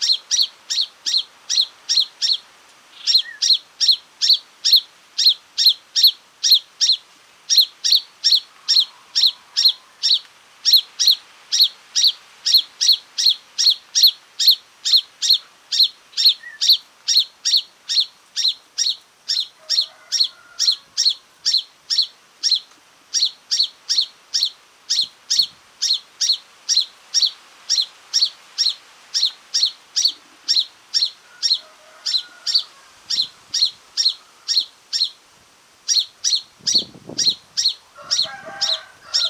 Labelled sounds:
Brown-throated Sunbird (Anthreptes malacensis)
- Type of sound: song